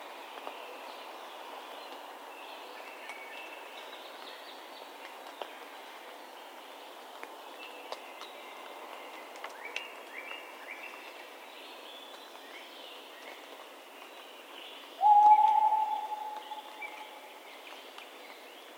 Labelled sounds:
Tawny Owl (Strix aluco)
- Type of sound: song